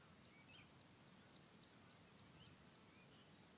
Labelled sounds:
Karoo Prinia (Prinia maculosa)
- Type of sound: song
- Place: Stellenbosch, Cape Winelands, Western Cape, South Africa
- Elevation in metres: 130
- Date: 2016-01-11 09:00